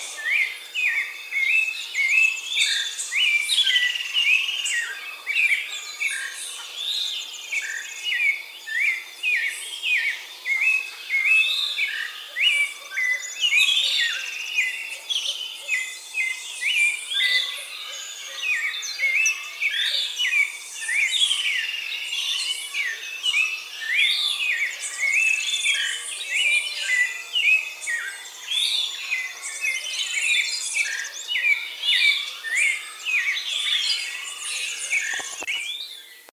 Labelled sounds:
Clay-colored Thrush (Turdus grayi)
- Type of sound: song